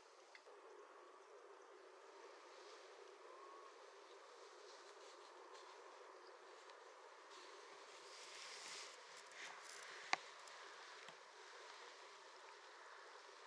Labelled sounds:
Little Owl (Athene noctua)